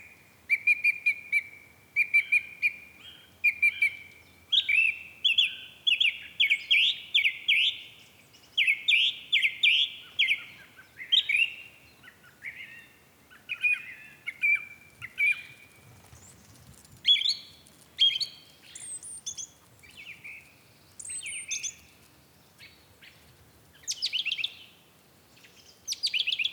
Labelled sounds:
Song Thrush (Turdus philomelos)
- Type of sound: song